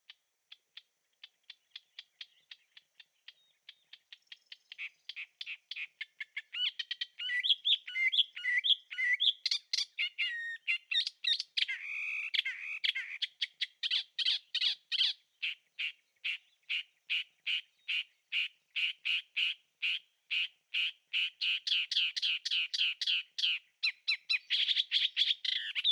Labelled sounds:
Thick-billed Warbler (Arundinax aedon)
- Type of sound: song